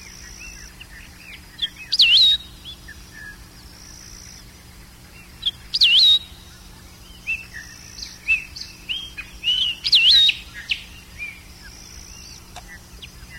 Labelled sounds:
Wedge-tailed Grass Finch (Emberizoides herbicola)
- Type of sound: song